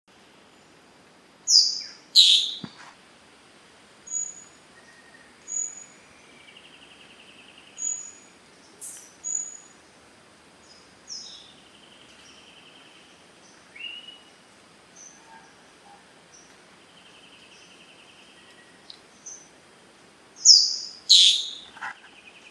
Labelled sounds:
Red-headed Manakin (Ceratopipra rubrocapilla)
- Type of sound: song
- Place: Paulista, Estação Ecológica de Caetés, State of Pernambuco, Brazil
- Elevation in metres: 20
- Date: 2018-02-20 11:17